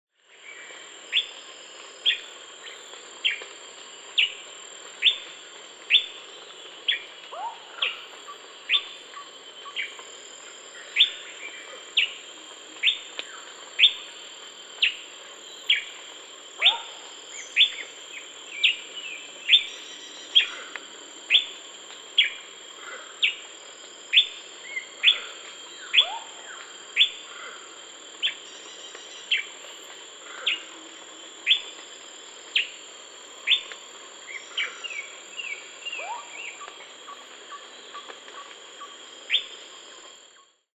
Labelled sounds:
Cream-vented Bulbul (Pycnonotus simplex)
- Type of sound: song
- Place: Klias Forest Reserve, Sabah, Borneo, Malaysia
- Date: 2017-02-01 06:00